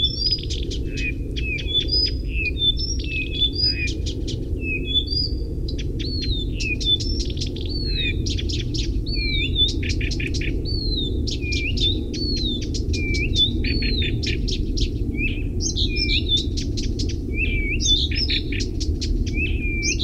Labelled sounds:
Blyth's Reed Warbler (Acrocephalus dumetorum)